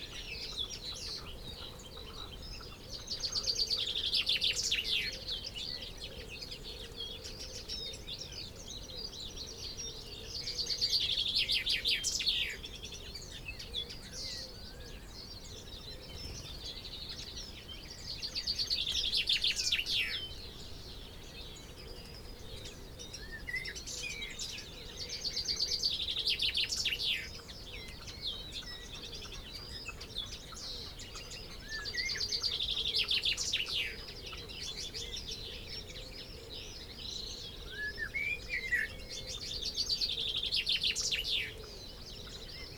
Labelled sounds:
Common Chaffinch (Fringilla coelebs)
- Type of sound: song